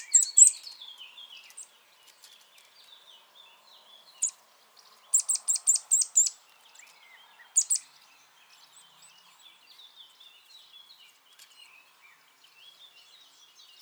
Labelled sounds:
Eurasian Nuthatch (Sitta europaea)
- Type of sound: begging call